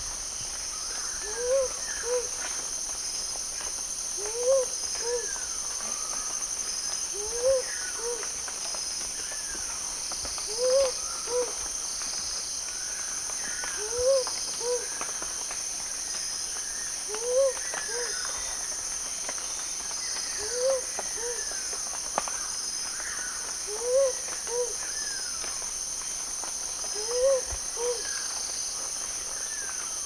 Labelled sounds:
Mindanao Hawk-Owl (Ninox spilocephala)
- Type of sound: song
- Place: PICOP, Philippines
- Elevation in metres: 150
- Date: 2014-03-26 05:10